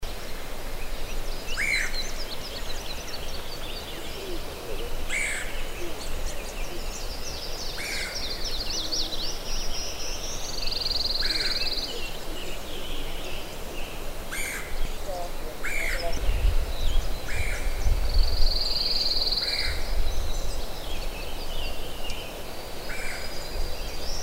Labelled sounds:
Red-headed Woodpecker (Melanerpes erythrocephalus)
- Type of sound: call
- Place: United States Talladega National Forest, Munford, Alabama, United States
- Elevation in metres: 200
- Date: 2009-05-09